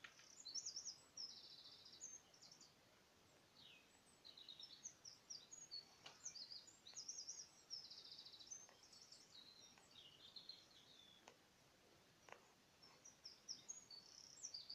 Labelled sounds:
Eurasian Wren (Troglodytes troglodytes)
- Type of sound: begging song